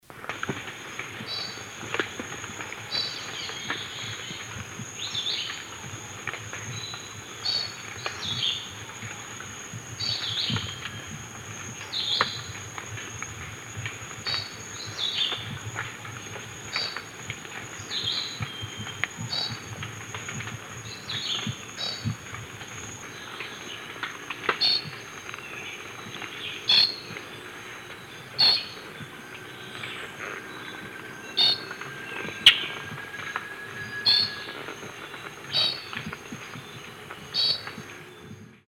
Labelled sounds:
Southern Nightingale-Wren (Microcerculus marginatus)
- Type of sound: call
- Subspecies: taeniatus
- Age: adult, juvenile
- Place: Pichincha: Río Silanche N Simón Bolívar, Ecuador
- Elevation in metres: 480
- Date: 1996-01-06 08:15